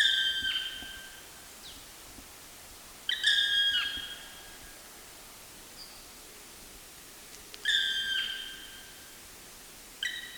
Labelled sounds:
Black Woodpecker (Dryocopus martius)